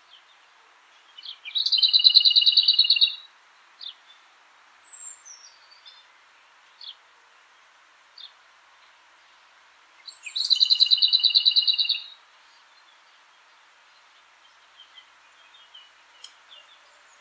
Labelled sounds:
Lesser Whitethroat (Curruca curruca)
- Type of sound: song